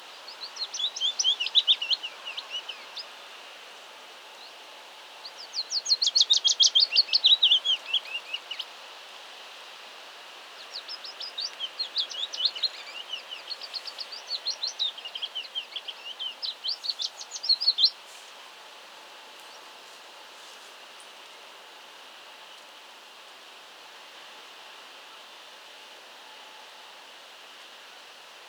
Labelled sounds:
Willow Warbler (Phylloscopus trochilus)
- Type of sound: song
- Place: Vic-la-Gardiole, Hérault, Occitanie, France
- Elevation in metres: 0
- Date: 2018-04-02 07:00